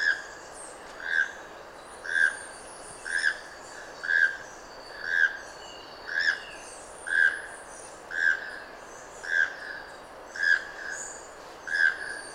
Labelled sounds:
Choco Toucan (Ramphastos brevis)
- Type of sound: song